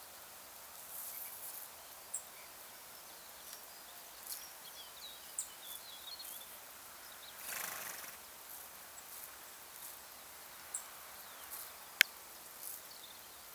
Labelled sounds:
Song Thrush (Turdus philomelos)